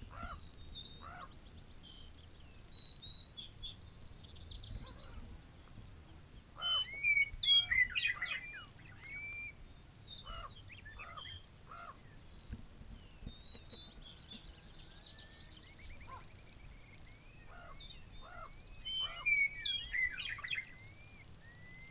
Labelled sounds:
Western Meadowlark (Sturnella neglecta)
- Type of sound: song